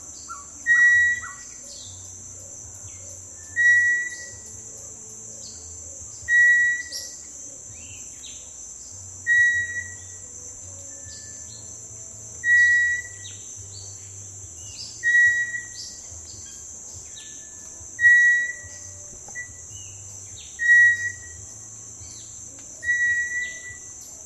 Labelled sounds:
Cinereous Tinamou (Crypturellus cinereus)
- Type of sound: song